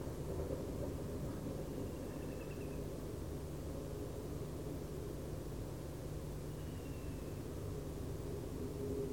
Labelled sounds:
Little Grebe (Tachybaptus ruficollis)
- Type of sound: flight call
- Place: Amersfoort, Graaf Janlaan, Utrecht, Netherlands
- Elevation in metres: 10
- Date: 2019-05-06 01:57